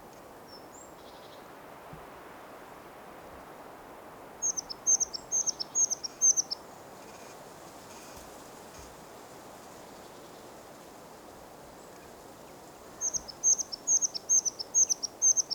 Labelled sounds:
European Crested Tit (Lophophanes cristatus)